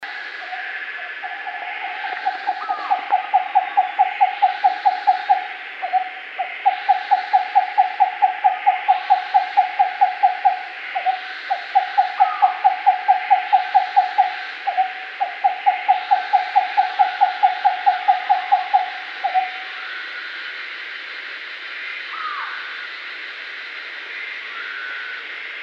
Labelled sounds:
Mountain Barbet (Psilopogon monticola)
- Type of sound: song
- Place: Bakalalan-Bario Rd, Sarawak, Malaysia
- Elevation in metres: 1550
- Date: 2014-04-14 10:11